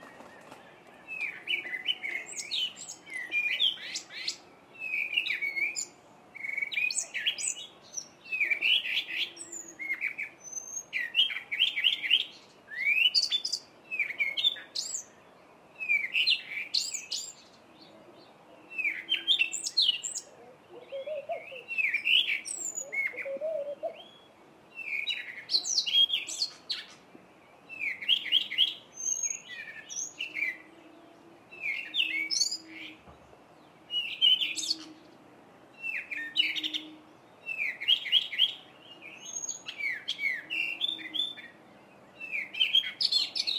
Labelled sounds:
Cape Robin-Chat (Cossypha caffra)
- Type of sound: song
- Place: Grahamstown, Western District, Eastern Cape, South Africa
- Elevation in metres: 600
- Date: 2018-08-23 06:30
- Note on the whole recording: The first bird to sing from a thick bush in the dawn chorus in my suburban garden this morning. It sang for about 10 minutes while it was still too dark to fly. Recorded this in late winter